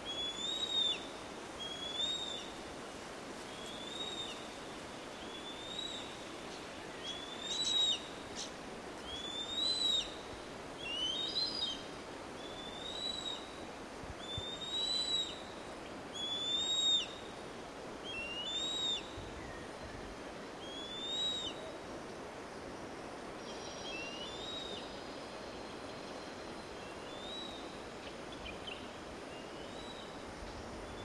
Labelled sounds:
African Harrier-Hawk (Polyboroides typus)
- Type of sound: flight call